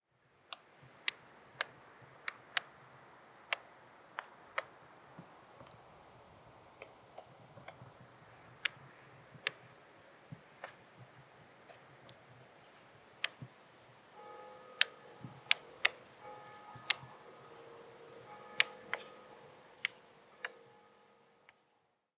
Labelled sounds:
Long-eared Owl (Asio otus)
- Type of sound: flapping of wings
- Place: Chassey, Côte-d'Or, Bourgogne-Franche-Comté, France
- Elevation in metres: 340
- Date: 2021-02-23 18:30